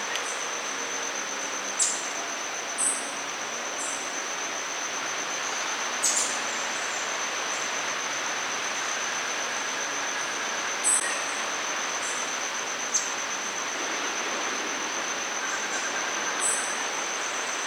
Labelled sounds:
Black-crowned Antshrike (Thamnophilus atrinucha)
- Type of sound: song